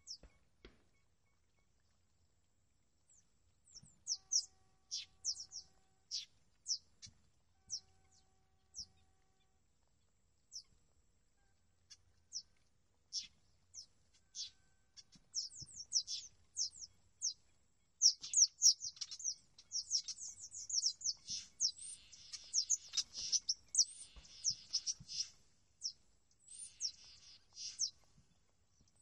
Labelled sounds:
Black-headed Weaver (Ploceus melanocephalus)